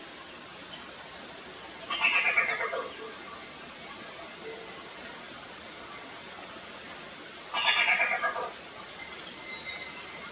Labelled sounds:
Red-bearded Bee-eater (Nyctyornis amictus)
- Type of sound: call